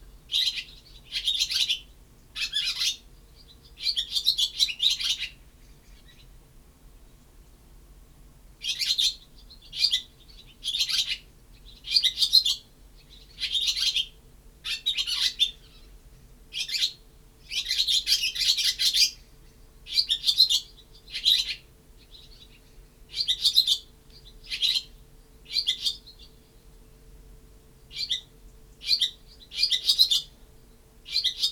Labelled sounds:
Barn Swallow (Hirundo rustica)
- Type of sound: call